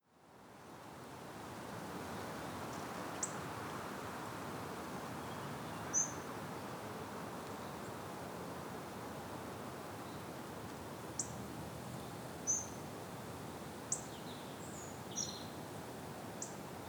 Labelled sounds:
Hawfinch (Coccothraustes coccothraustes)
- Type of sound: call, song
- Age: adult
- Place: Naturpark Stromberg-Heuchelberg, Baden-Württemberg, Germany
- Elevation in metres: 400
- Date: 2020-03-22 13:48
- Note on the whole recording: Not sure if this is song or call, or maybe both. Mixed forest, windy. High-pass filter 75 Hz 48 dB, 400 Hz 6 dB. Under the wings of Northern Goshawk - Soundscapes